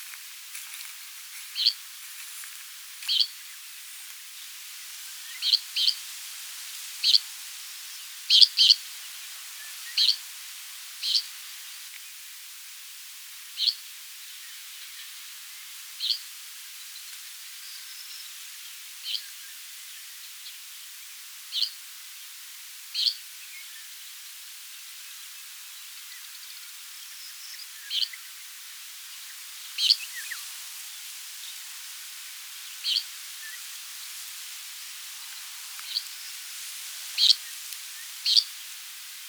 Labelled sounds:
Corn Bunting (Emberiza calandra)
- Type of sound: alarm call, call
- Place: Montaud, Hérault, Occitanie, France
- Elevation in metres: 120
- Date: 2017-05-27 09:00